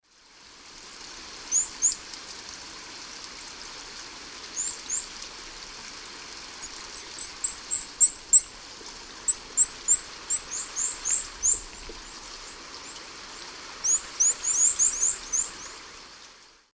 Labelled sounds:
Hooded Mountain Tanager (Buthraupis montana)
- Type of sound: call, flight call, calls, flight calls
- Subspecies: cucullata
- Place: Pichincha: Chiriboga road at 2100 m, Ecuador
- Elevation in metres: 2100